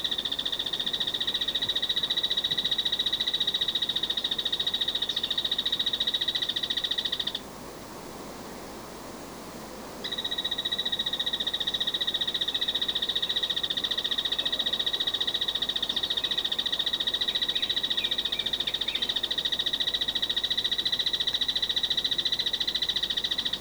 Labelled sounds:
Trilling Tapaculo (Scytalopus parvirostris)
- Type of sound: song